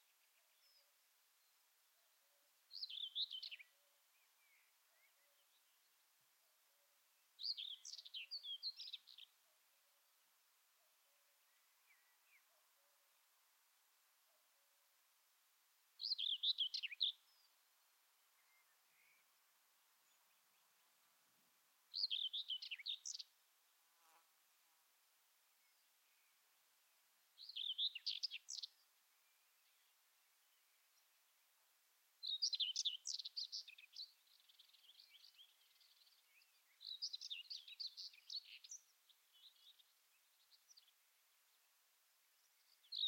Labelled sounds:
Common Whitethroat (Curruca communis)
- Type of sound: song